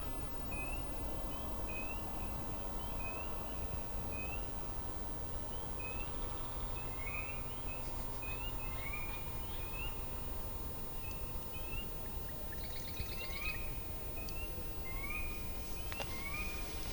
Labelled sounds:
Sora (Porzana carolina)
- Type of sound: alarm call, call
- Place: Richmond, Berkshire County, Massachusetts, United States
- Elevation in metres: 320
- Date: 2015-05-24 03:30
- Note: Sora answering playback; whinny series deleted due to excited Big Day observers (including the recordist!) talking over the bird's calls. Extensive marsh system containing many Virginia Rails, a Least Bittern, and a Pied-billed Grebe